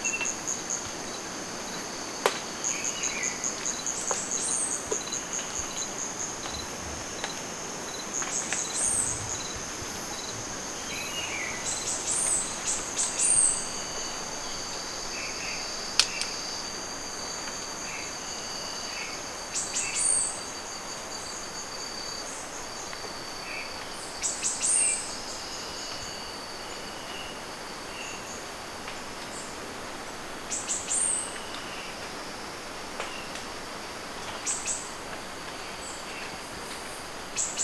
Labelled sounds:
Black-and-gold Tanager (Bangsia melanochlamys)
- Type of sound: song